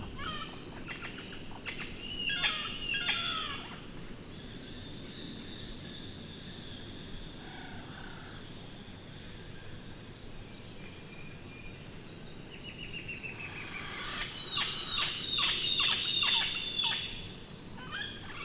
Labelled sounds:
Red-fan Parrot (Deroptyus accipitrinus)